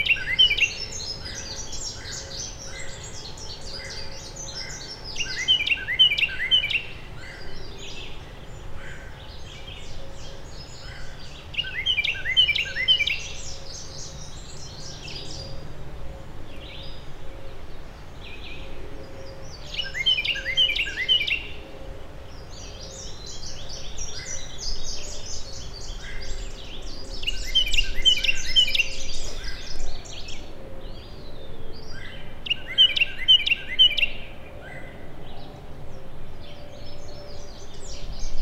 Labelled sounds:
Carolina Wren (Thryothorus ludovicianus)
- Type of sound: song